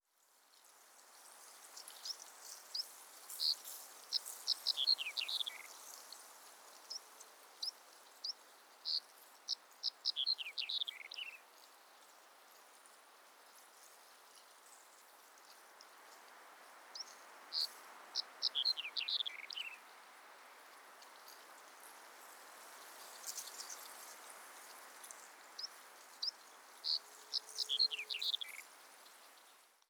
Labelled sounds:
Red-headed Bunting (Emberiza bruniceps)
- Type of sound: song
- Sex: male
- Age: adult
- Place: Tamgaly, İle awdanı, Almatı oblısı, Kazakhstan
- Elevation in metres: 500
- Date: 2023-06-09 14:30